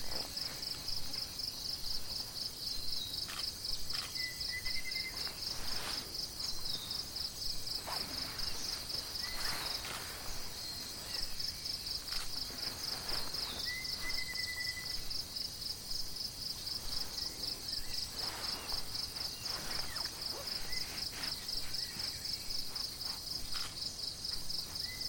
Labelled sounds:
Buff-chested Babbler (Cyanoderma ambiguum)
- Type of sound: song